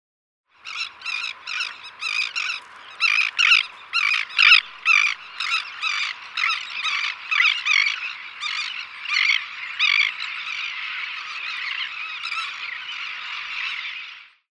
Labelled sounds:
Elegant Tern (Thalasseus elegans)
- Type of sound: flight call
- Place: Bolsa Chica Ecological Preserve, Huntington Beach, Orange County, California, United States
- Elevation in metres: 0
- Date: 2015-04-09 10:46
- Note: pair flying from beach to colony